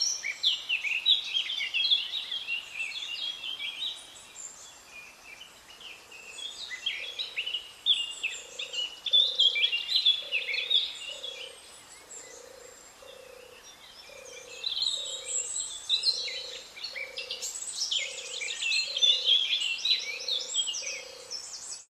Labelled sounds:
Eurasian Blackcap (Sylvia atricapilla)
- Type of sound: song